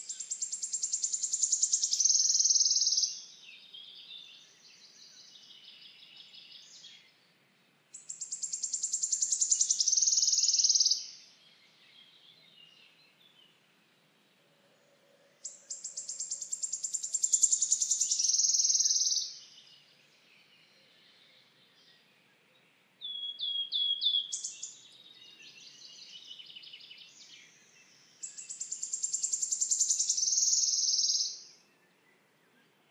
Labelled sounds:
Wood Warbler (Phylloscopus sibilatrix)
- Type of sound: song